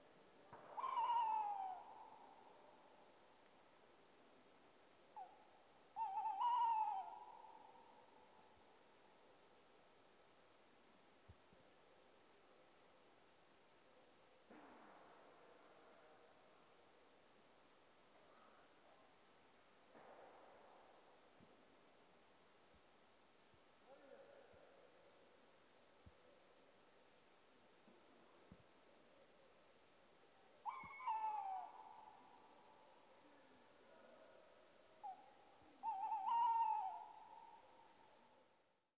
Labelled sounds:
Tawny Owl (Strix aluco)
- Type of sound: song